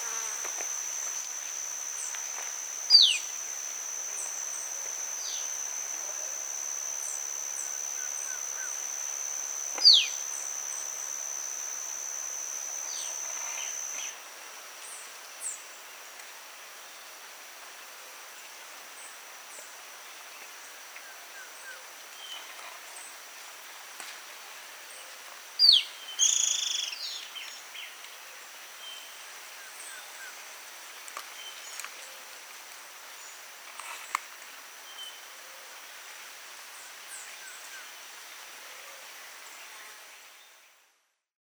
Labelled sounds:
Bolivian Tyrannulet (Zimmerius bolivianus)
- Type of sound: call